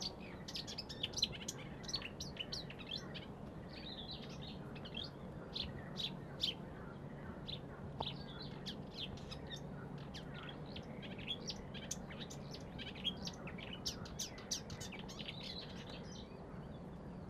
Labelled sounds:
Marsh Warbler (Acrocephalus palustris)
- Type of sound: song